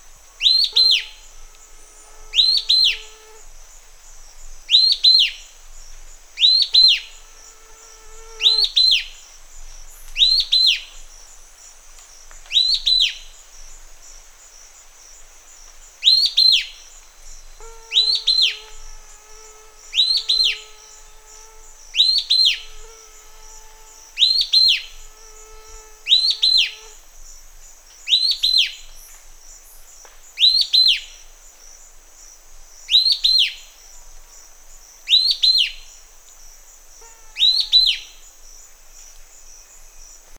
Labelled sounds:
Dot-backed Antbird (Hylophylax punctulatus)
- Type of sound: song